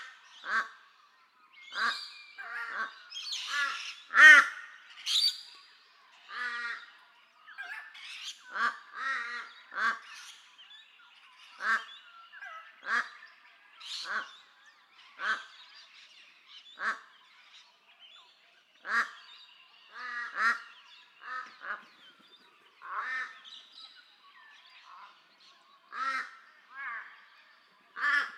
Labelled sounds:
Torresian Crow (Corvus orru)
- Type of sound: call